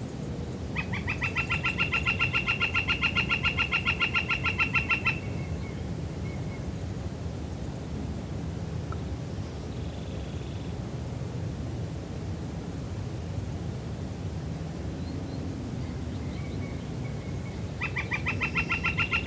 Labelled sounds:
Northern Flicker (Colaptes auratus)
- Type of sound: call